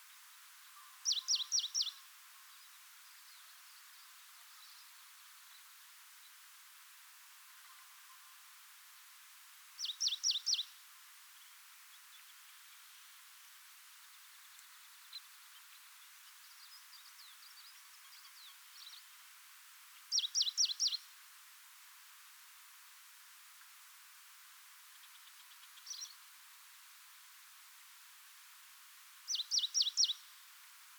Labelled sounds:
Dusky Warbler (Phylloscopus fuscatus)
- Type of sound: song